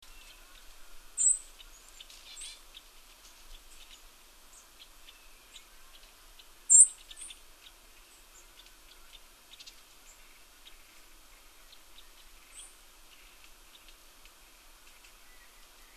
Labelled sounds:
Red Fox Sparrow (Passerella iliaca)
- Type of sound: flight call
- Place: Palmyra, NJ, United States
- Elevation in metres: 0
- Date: 2012-01-08 08:30